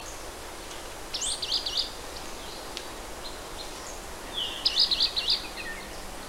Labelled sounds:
Northern Tufted Flycatcher (Mitrephanes phaeocercus)
- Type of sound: song
- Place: Floripondio road, Volcan de Nieve, Jalisco, Mexico
- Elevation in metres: 2400
- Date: 2002-03-25 09:00
- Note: ID certainty 100%. (Archiv. tape 141 side B track 2 seq. A)